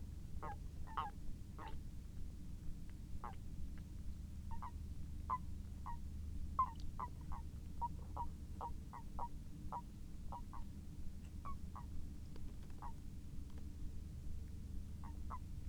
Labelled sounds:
Common Toad (Bufo bufo)
- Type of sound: advertisement call